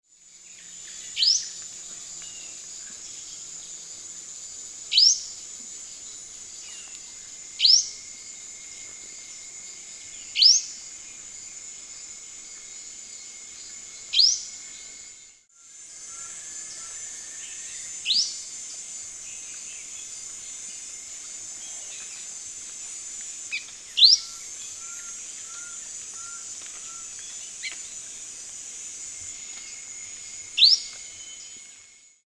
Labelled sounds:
White-winged Shrike-Tanager (Lanio versicolor)
- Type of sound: call
- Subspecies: parvus
- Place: Cristalino Jungle Lodge, MT, Brazil
- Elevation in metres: 200
- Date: 2011-08-06 8:20
- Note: Natural vocalization, given by male sitting on low perch